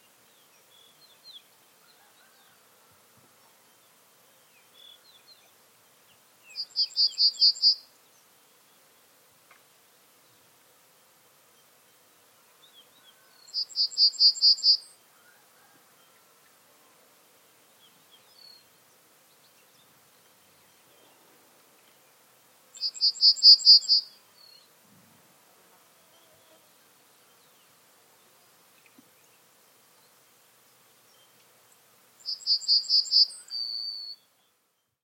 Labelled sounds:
Pine Bunting (Emberiza leucocephalos)
- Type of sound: song